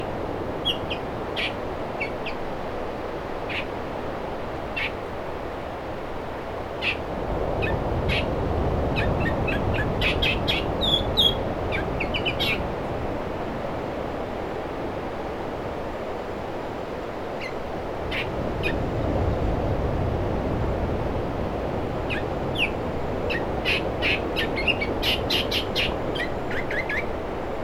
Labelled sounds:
Cook Reed Warbler (Acrocephalus kerearako)
- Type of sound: song
- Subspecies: kerearako
- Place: Gravel Quarry, Mangaia, Puna Tavaenga, Cook Islands, New Zealand
- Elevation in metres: 20
- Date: 2017-03-13 09:00